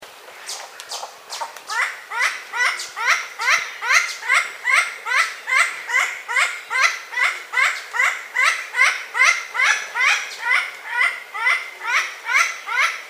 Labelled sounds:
Groove-billed Toucanet (Aulacorhynchus sulcatus)
- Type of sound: song
- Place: Yacambu NP, Lara, Venezuela
- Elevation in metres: 1500
- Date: 2009-02-19